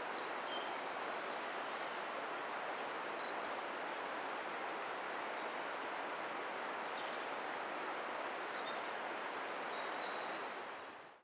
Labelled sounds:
Eurasian Treecreeper (Certhia familiaris)
- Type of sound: song